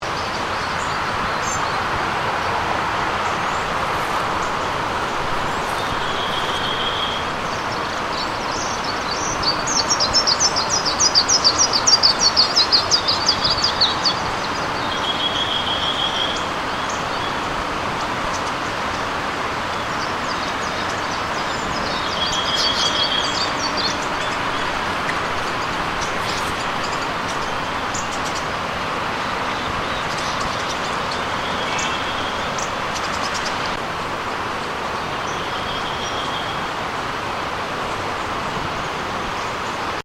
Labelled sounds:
Large Scrubwren (Sericornis nouhuysi)
- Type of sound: song
- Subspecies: nouhuysi
- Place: Grasberg, Freeport, Snow Mts, Papua, Indonesia
- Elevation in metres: 1900
- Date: 2000-07-30 06:10